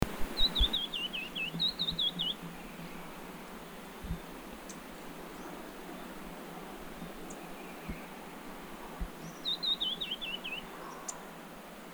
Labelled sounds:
Masked Gnatcatcher (Polioptila dumicola)
- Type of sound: song
- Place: Cafelândia, São Paulo, Brazil
- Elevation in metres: 480
- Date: 2012-02-20 15:00